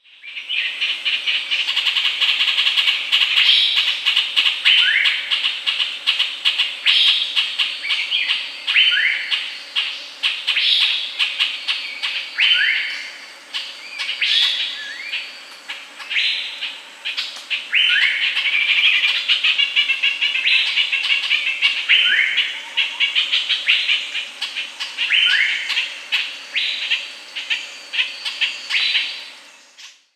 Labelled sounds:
Puff-throated Bulbul (Alophoixus pallidus)
- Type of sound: call
- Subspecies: isani
- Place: near Pha Kluay Mai Campground, Khao Yai National Park, Nakhon Ratchasima, Thailand
- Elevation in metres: 700
- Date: 2016-04-26 08:30